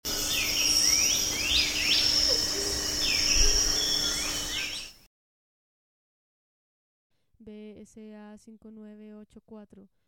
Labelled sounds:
Spangled Cotinga (Cotinga cayana)